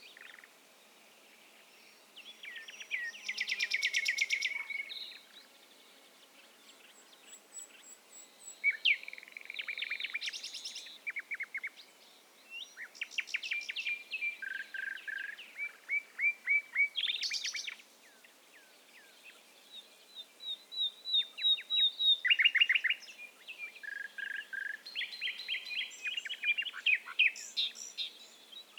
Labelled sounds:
Common Nightingale (Luscinia megarhynchos)
- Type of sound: song